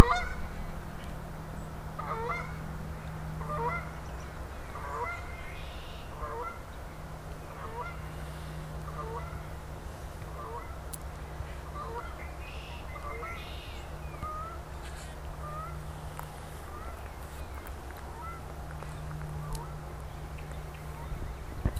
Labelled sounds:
Canada Goose (Branta canadensis)
- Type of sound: flight call
- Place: Croton Point Park, Croton-on-Hudson, Westchester County, New York, United States
- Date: 2012-03-18 16:00
- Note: Pair flying over